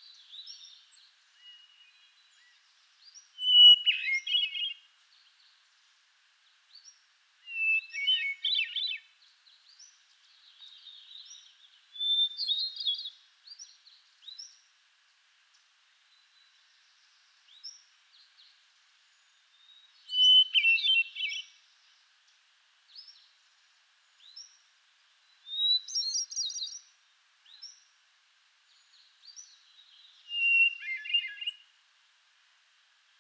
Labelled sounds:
Hermit Thrush (Catharus guttatus)
- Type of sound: song